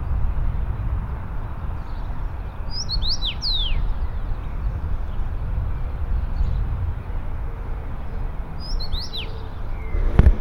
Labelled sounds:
Common Rosefinch (Carpodacus erythrinus)
- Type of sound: song